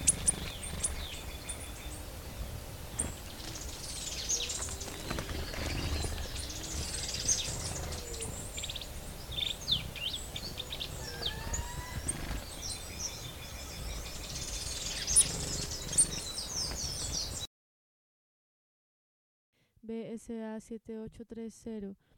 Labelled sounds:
Golden-fronted Whitestart (Myioborus ornatus)